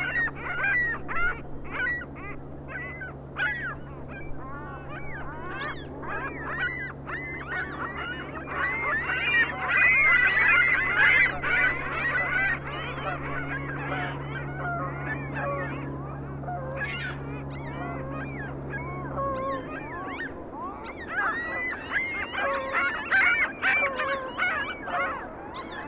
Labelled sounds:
Ring-billed Gull (Larus delawarensis)
- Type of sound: call